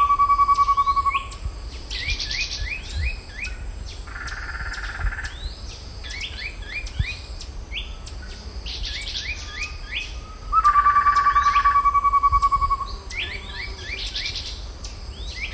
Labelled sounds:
Amazonian Pygmy Owl (Glaucidium hardyi)
- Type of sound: song